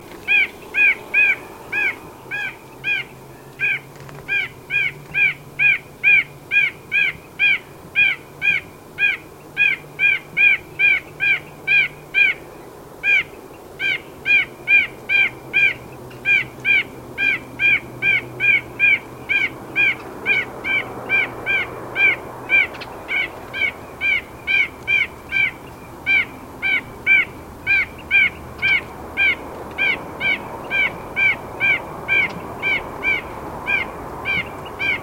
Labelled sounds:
White-breasted Nuthatch (Sitta carolinensis)
- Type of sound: song
- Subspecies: aculeata
- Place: Charlton Flat, Angeles National Forest, Los Angeles County, California, United States
- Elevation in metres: 1600
- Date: 2017-05-19 18:34
- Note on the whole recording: Recorded at a range of about five meters in an open forest. The bird was in a ponderosa pine and was agitated in response to playback of a northern pygmy owl recording. This area partially burned in 2009. Tree species: canyon live oak, mountain mahogany, incense cedar, ponderosa pine, Coulter pine, bigcone Douglas-fir, and Mexican elderberry. Equipment: Sony PCM-M10, Sennheiser ME62, and a Telinga 22 inch parabola. Edits to the file: trimmed at the ends and normalized to -3 dB. An approaching car is also audible